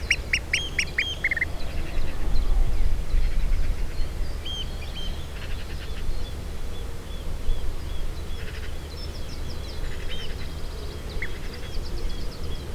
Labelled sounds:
Eurasian Oystercatcher (Haematopus ostralegus)